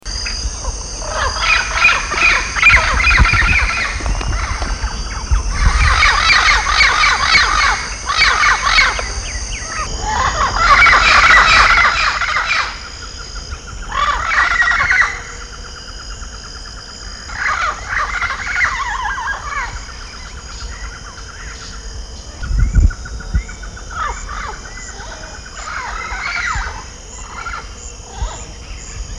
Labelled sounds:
Turquoise-fronted Amazon (Amazona aestiva)
- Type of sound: call, song
- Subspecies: xanthopteryx
- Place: Pousada Araras, Pantanal, MT, Brazil
- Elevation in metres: 120
- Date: 1996-11-05 08:30